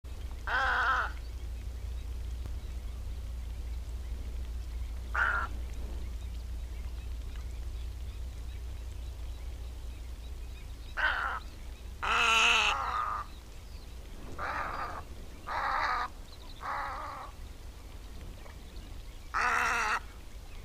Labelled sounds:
Little Egret (Egretta garzetta)
- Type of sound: call
- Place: salinas de bonanza, sanlúcar de barrameda, cádiz, andalucía, Spain
- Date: 2016-06-18